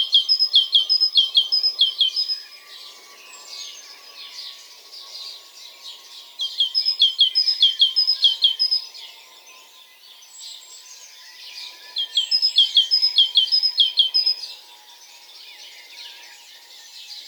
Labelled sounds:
Great Tit (Parus major)
- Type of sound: song